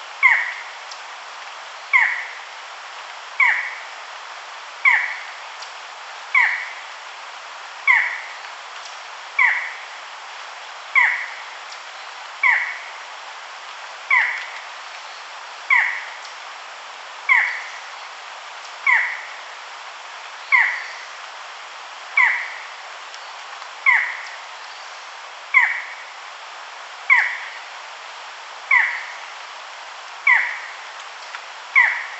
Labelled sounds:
Barred Forest Falcon (Micrastur ruficollis)
- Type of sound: song